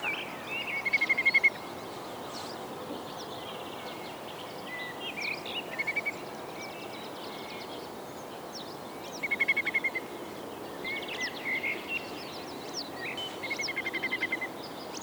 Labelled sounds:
Eurasian Whimbrel (Numenius phaeopus)
- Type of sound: call, flight call
- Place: Leusden, Leusden, Utrecht, Netherlands
- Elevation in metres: 10
- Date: 2020-04-17 06:58